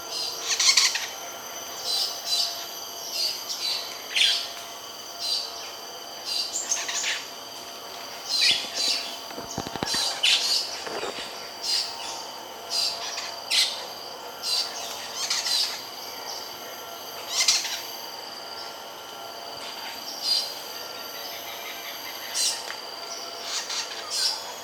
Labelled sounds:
Common Flameback (Dinopium javanense)
- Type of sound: call
- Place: Pulau Ubin, Singapore
- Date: 2021-07-17 09:52
- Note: The nasal calls came from a pair of foraging Common Flamebacks. The harsh call is from a flock of Asian Glossy Starlings